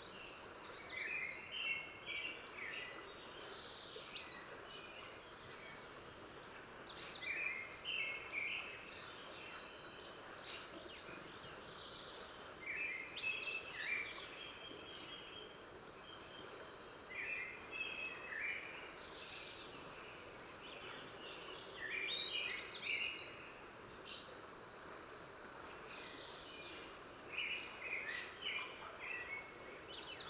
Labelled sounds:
Pacific-slope Flycatcher (Empidonax difficilis)
- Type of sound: song